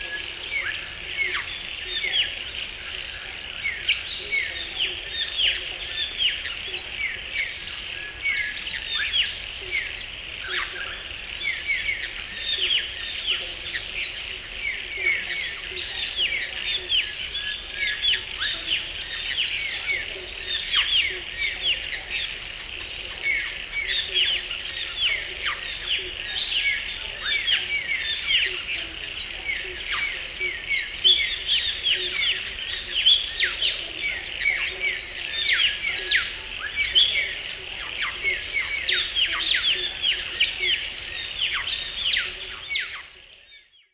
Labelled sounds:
Yellow-tufted Honeyeater (Lichenostomus melanops)
- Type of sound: song